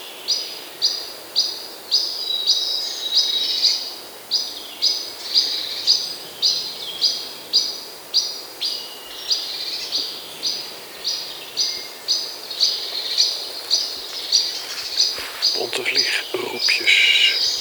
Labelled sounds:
European Pied Flycatcher (Ficedula hypoleuca)
- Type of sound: call